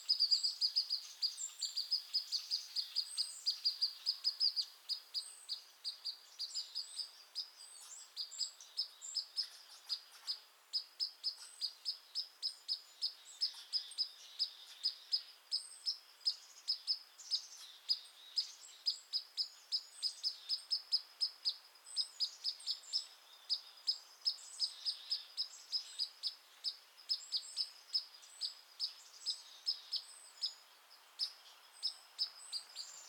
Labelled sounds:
Pygmy Nuthatch (Sitta pygmaea)
- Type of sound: call
- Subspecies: melanotis
- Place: West Fork-Mt. Baldy Trail, Apache National Forest, Apache County, Arizona, United States
- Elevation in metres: 2900
- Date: 2014-09-02 09:30